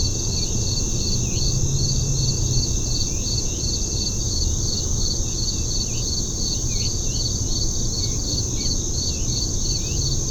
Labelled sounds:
Veery (Catharus fuscescens)
- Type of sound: nocturnal flight call
- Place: Elkins Park, PA, United States
- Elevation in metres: 60
- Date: 2023-09-06 05:44